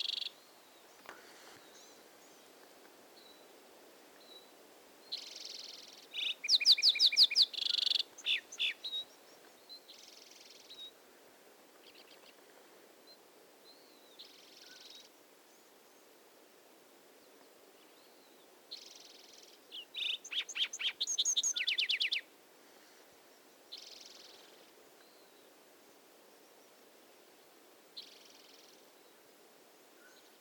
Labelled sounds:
Lark Sparrow (Chondestes grammacus)
- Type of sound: song